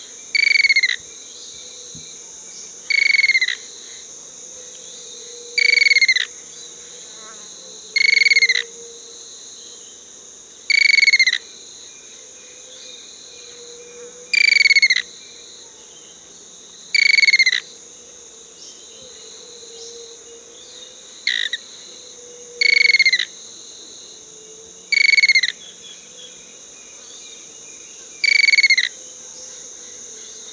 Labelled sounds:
White-bellied Pygmy Tyrant (Myiornis albiventris)